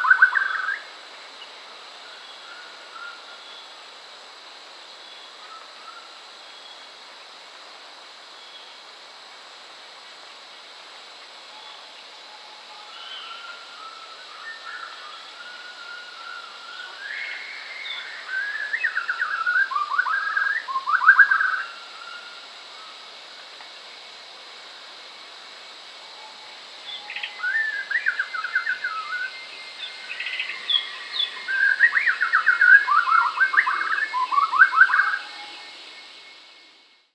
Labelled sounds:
White-crowned Shama (Copsychus stricklandii)
- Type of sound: song